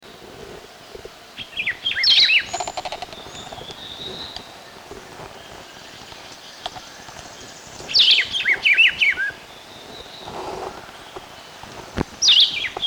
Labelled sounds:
Rufous-browed Peppershrike (Cyclarhis gujanensis)
- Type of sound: song
- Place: near Sozoranga, Loja, Ecuador
- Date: 1991-02-04
- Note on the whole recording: Previously published on AVoCet as AV10212. Certainty: 100%. ID determined by: not specifically indicated; recordist normally sees birds recorded and indicates if any question; matches XC cuts. GPS: Google Earth